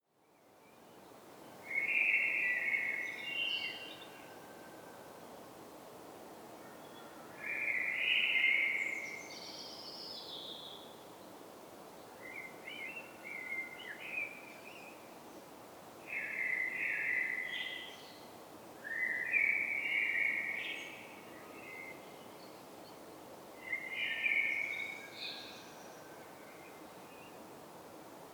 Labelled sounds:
Common Blackbird (Turdus merula)
- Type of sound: song
- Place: Santa Maria, Mato Santo Espírito(near Tavira), Tavira, Faro, Portugal
- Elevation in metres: 30
- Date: 2020-03-11 05:41
- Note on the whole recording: Recorder: Zoom H1n Windscreen: Zoom WSU-1 Editing: Audacity (High-pass filter 1500Hz/6dB, sound normalized to -3dB)